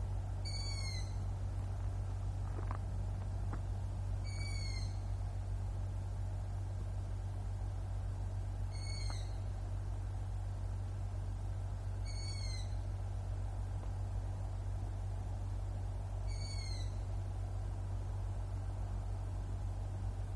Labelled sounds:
Long-eared Owl (Asio otus)
- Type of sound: begging call